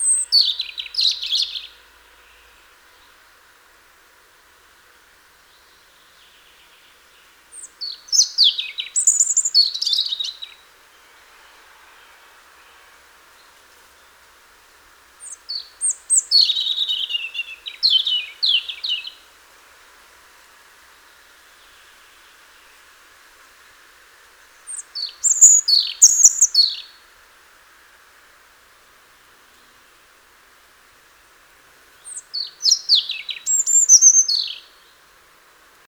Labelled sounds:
European Robin (Erithacus rubecula)
- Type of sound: song